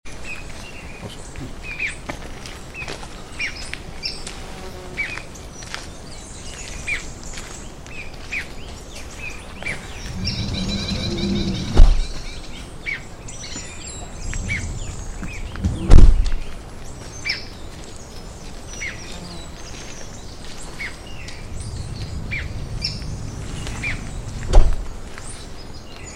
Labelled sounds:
Northern Mountain Cacique (Cacicus leucoramphus)
- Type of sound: call
- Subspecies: leucoramphus
- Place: Cundinamarca, Guayabetal, Camino San Juanito Monterredondo, Colombia
- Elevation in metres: 2200
- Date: 2016-04-18 09:30